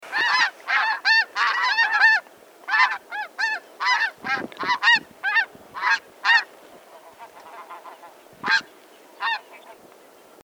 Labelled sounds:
Snow Goose (Anser caerulescens)
- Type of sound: flight call
- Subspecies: caerulescens
- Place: Gaswell Road, Barrow, North Slope Borough, Alaska, United States
- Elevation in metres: 0
- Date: 2015-06-12 13:22